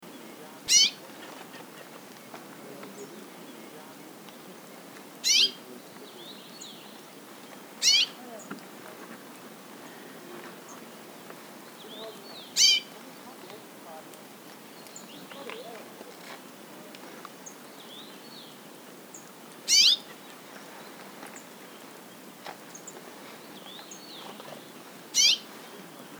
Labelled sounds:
Common Rosefinch (Carpodacus erythrinus)
- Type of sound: call
- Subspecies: roseatus
- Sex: female
- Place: Wolong-Balangshan Rd, tunnel area, Sichuan, China
- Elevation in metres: 3500
- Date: 2013-05-29 08:32
- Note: Same individual as on XC161165